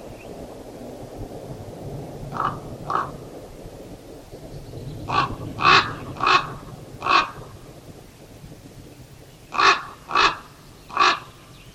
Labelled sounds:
Northern Raven (Corvus corax)
- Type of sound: call